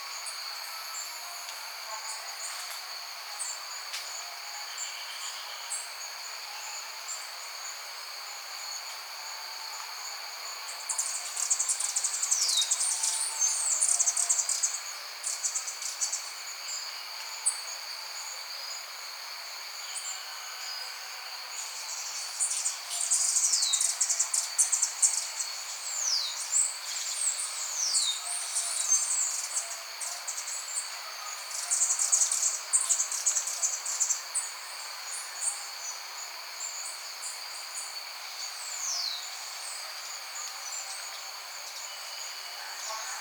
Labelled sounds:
Antillean Mango (Anthracothorax dominicus)
- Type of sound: call
- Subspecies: dominicus
- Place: Los Limones, Dominican Republic
- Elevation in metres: 280
- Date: 2014-09-30 10:00
- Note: Code: DOMINIC_1903